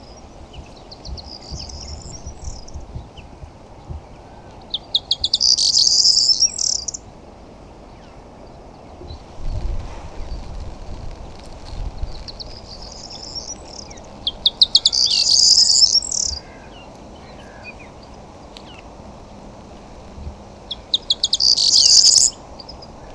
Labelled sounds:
Corn Bunting (Emberiza calandra)
- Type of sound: song